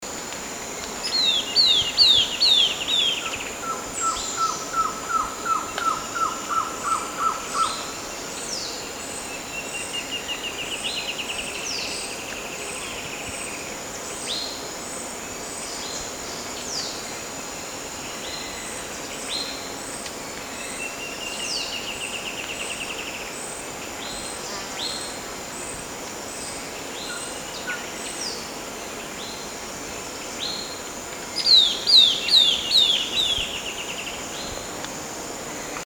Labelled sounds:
Dusky-capped Woodcreeper (Lepidocolaptes fuscicapillus)
- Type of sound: song
- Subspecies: layardi
- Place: Novo Progresso, State of Pará, Brazil
- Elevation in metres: 260
- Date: 2019-06-18 06:30